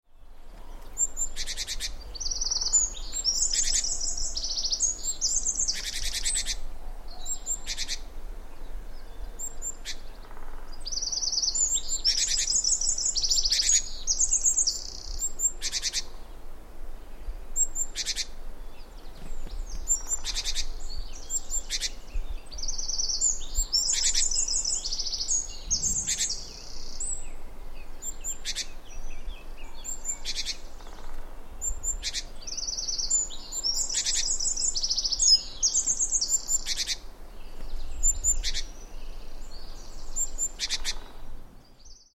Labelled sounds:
Great Tit (Parus major)
- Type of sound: alarm call
- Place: Sisalde, Ames, A Coruña, Galicia, Spain
- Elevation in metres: 30
- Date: 2021-03-21 10:30